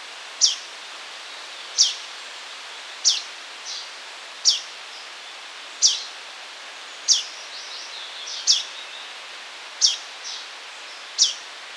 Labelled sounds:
Common Chaffinch (Fringilla coelebs)
- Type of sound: begging call